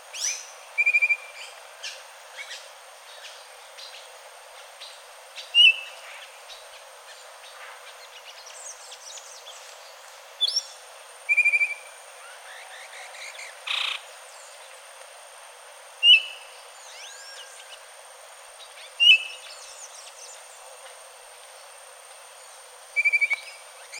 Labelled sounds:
Epaulet Oriole (Icterus cayanensis)